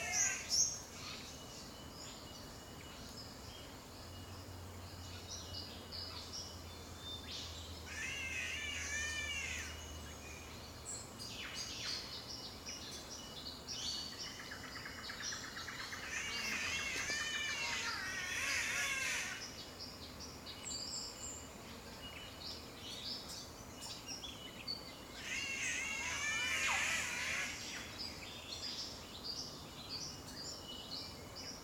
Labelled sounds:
Green Catbird (Ailuroedus crassirostris)
- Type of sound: call